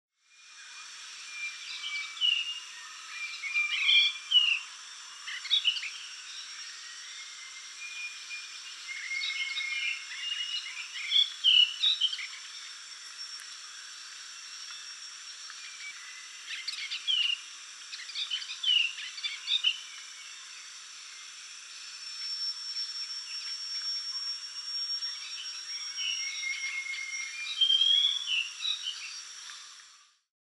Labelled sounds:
Hairy-backed Bulbul (Tricholestes criniger)
- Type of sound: song
- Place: Kuala Terenggan area. Taman Negara, Pahang, Malaysia
- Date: 2014-06-03 11:30